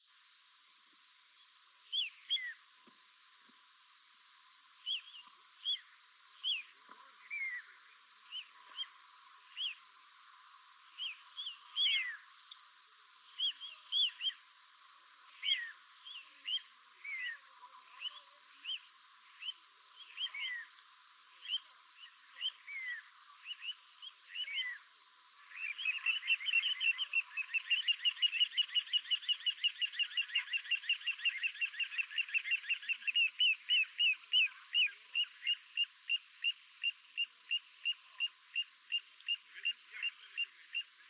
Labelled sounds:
Little Ringed Plover (Charadrius dubius)
- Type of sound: call
- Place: Sorpelake, Germany
- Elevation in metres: 15
- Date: 2012-07-15 21:20
- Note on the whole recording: Group of 4 ind. at waterside